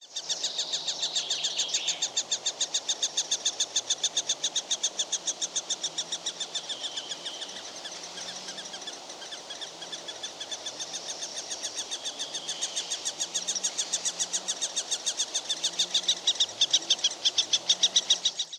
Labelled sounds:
Great Spotted Woodpecker (Dendrocopos major)
- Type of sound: begging call
- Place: Baggböle, Umeå, Västerbottens län, Sweden
- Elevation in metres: 10
- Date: 2019-06-11 09:00
- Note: nestlings in hole nest